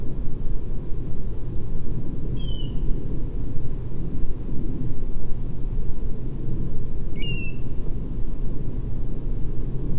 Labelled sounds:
European Golden Plover (Pluvialis apricaria)
- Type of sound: nocturnal flight call
- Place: Minnertsga, Waadhoeke, Friesland, Netherlands
- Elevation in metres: 0
- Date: 2023-09-30 02:30